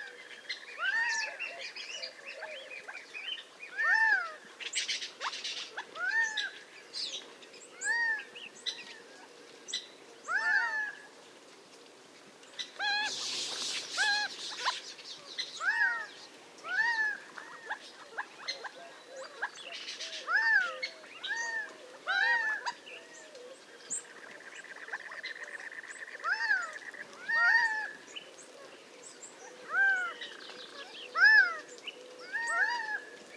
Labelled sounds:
Gambel's Quail (Callipepla gambelii)